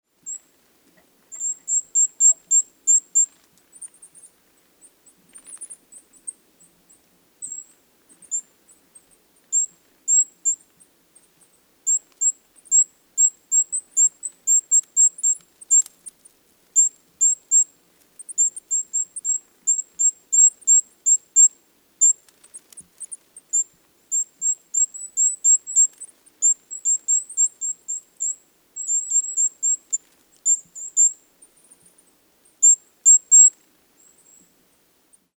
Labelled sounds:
Goldcrest (Regulus regulus)
- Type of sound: call
- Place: Białowieża Forest, Poland
- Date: 2009-12-07 15:10
- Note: frightening call as reaction to presence of Pygmy Owl